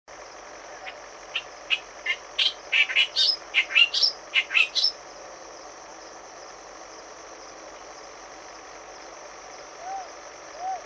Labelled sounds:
Clamorous Reed Warbler (Acrocephalus stentoreus)
- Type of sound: song
- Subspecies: stentoreus
- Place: Sandafa Al Far, Egypt
- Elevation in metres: 40
- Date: 2012-05-16 19:10
- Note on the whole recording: background: humans, anthropogenic noise, dom donkey